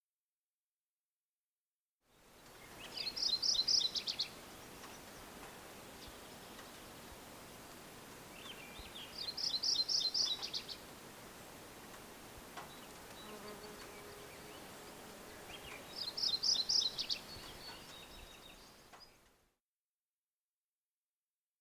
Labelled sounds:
MacGillivray's Warbler (Geothlypis tolmiei)
- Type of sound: song
- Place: Newlands, BC, Canada
- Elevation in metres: 600
- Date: 2016-06-30 19:19
- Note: Singing from a tree-top in a marsh